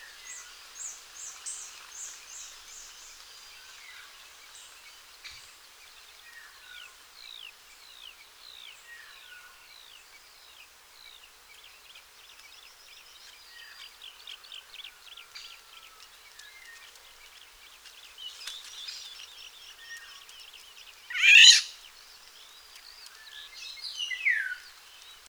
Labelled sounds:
Eurasian Golden Oriole (Oriolus oriolus)
- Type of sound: call